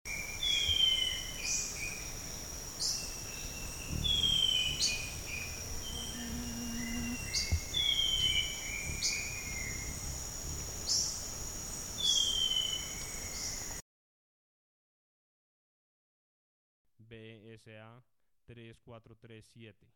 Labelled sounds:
Great-billed Hermit (Phaethornis malaris)
- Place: PNN Chiribiquete, cuñaré, Colombia
- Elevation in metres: 350
- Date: 2000-01-11